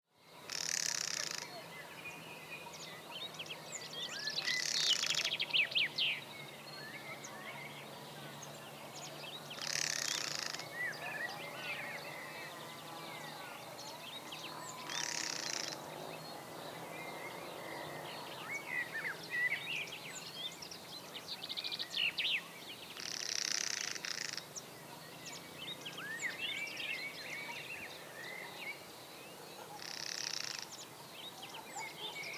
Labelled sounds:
Mistle Thrush (Turdus viscivorus)
- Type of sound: call
- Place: Darkesh, Maneh Va Samalqan, North Khorasan Province, Iran
- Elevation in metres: 1600
- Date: 2022-04-29 16:00